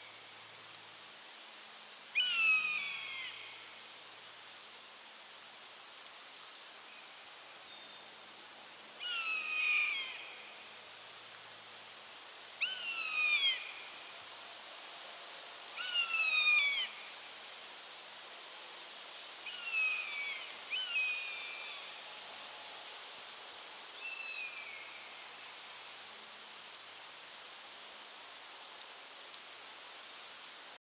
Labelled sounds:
Common Buzzard (Buteo buteo)
- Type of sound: flight call